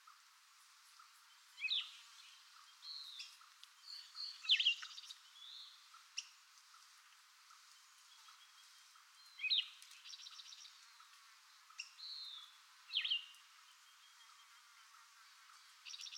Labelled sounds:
Plumbeous Vireo (Vireo plumbeus)
- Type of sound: call
- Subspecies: plumbeus
- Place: Young, Gila County, Arizona, United States
- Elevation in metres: 1500
- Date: 2019-08-10 10:40